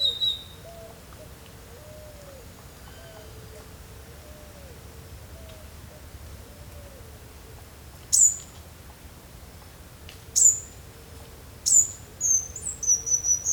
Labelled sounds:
White-rimmed Warbler (Myiothlypis leucoblephara)